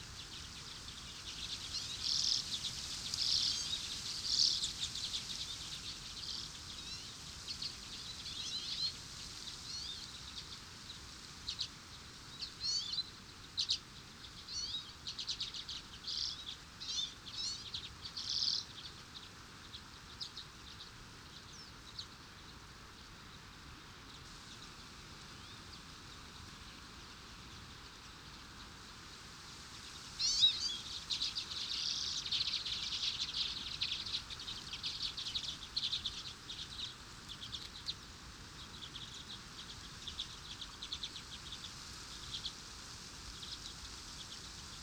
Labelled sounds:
Common Redpoll (Acanthis flammea)